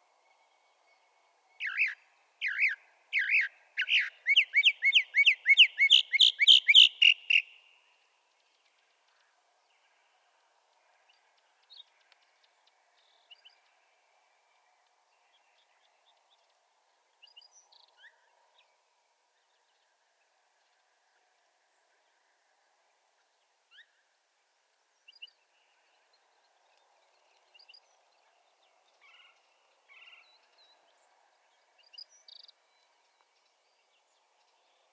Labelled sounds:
Northern Mockingbird (Mimus polyglottos)
- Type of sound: song